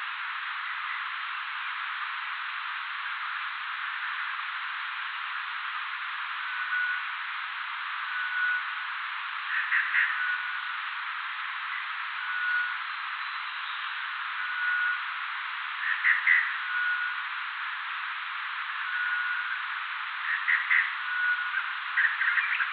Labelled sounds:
Little Greenbul (Eurillas virens)
- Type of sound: song